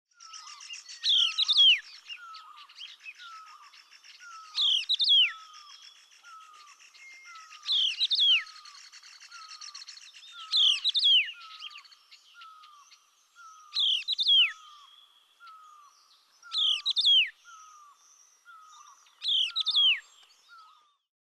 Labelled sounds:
Bhutan Laughingthrush (Trochalopteron imbricatum)
- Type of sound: song
- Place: Lower Mandala road, Arrunachal Pradesh, India
- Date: 2018-04-05 06:15